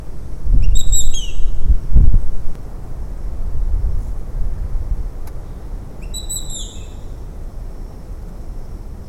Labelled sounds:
Rufous Crab Hawk (Buteogallus aequinoctialis)
- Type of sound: call
- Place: Bragança, Para, Brazil
- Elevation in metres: 10
- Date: 2012-02-23 14:00